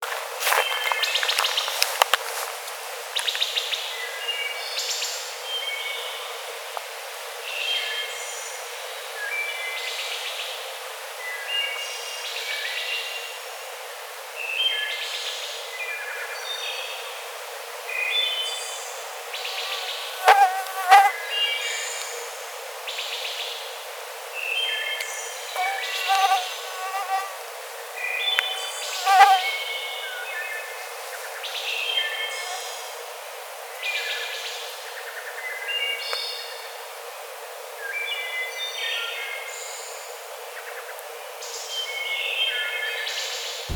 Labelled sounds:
Wood Thrush (Hylocichla mustelina)
- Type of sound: call, song
- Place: Oyster Bay, Nassau, New York, United States
- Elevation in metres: 10
- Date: 2013-06-30 18:00